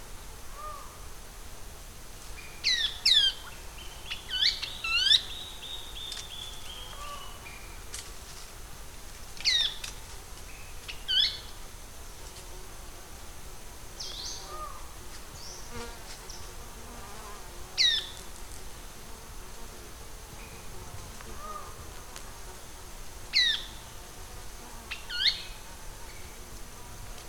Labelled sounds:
White-lored Spinetail (Synallaxis albilora)
- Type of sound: song